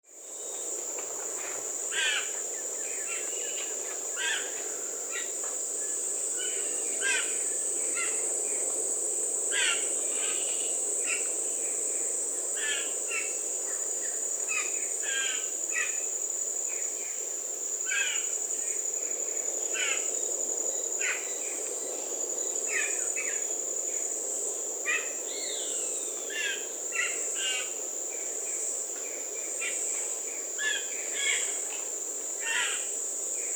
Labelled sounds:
Black-chested Jay (Cyanocorax affinis)
- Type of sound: call
- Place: El Valle-Utría National Park Trail, Colombia
- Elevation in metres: 30
- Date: 2017-01-26 07:33
- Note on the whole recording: Two individuals vocalizing; at least two more nearby. Habitat: secondary forest, fields